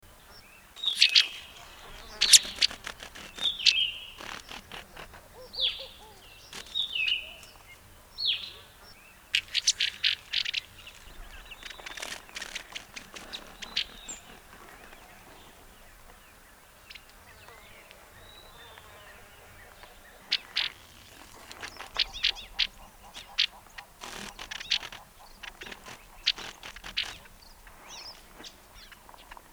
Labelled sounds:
Tiny Cisticola (Cisticola nana)
- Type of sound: call
- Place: Yabello - Arero Road, 27 km east of Yabello, Ethiopia
- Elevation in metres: 1500
- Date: 2015-01-07 17:30
- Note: calls from the same bird as in XC268849, in response to playback, as the bird flitted high among various trees